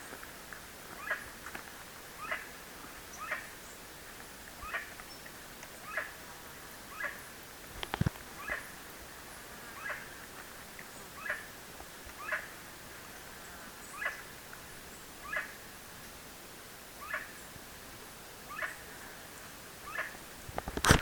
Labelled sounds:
Colombian Chachalaca (Ortalis columbiana)
- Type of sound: call